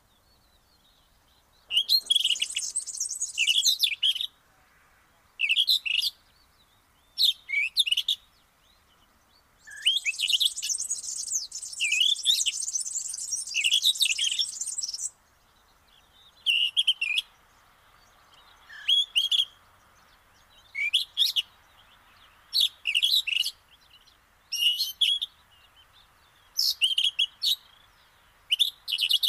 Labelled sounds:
Rufous-tailed Scrub Robin (Cercotrichas galactotes)
- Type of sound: song